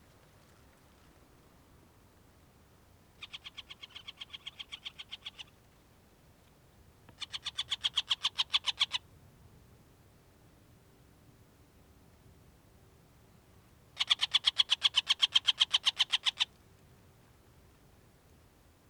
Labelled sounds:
Montagu's Harrier (Circus pygargus)